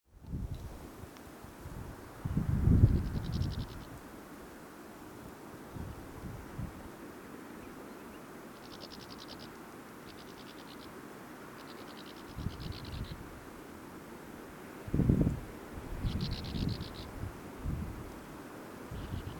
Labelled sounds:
Sand Martin (Riparia riparia)
- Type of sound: call
- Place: Strängnäs Municipality, Södermanlands län, Sweden
- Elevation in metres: 10
- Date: 2020-05-11 15:35